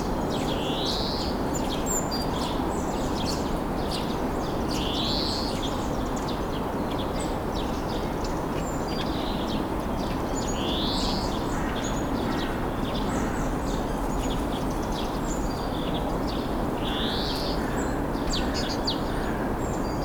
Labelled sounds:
Eurasian Tree Sparrow (Passer montanus)